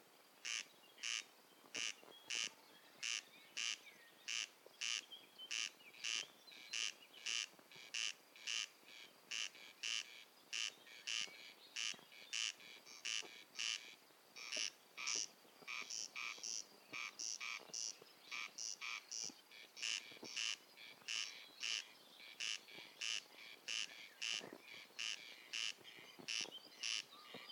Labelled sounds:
Corn Crake (Crex crex)
- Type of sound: song
- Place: Gmina Goniądz (near Szafranki), Mońki County, Podlaskie Voivodeship, Poland
- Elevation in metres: 110
- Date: 2022-06-23 20:30